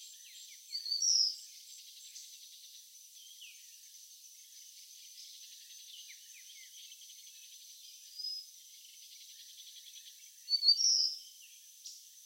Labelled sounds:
Palawan Flycatcher (Ficedula platenae)
- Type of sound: song
- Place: Zigzag Road, Palawan, MIMAROPA, Philippines
- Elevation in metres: 30
- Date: 2016-05-10 07:00